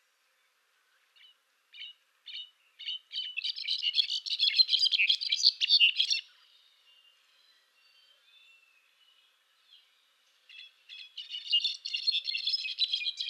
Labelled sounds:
Brown-backed Solitaire (Myadestes occidentalis)
- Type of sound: song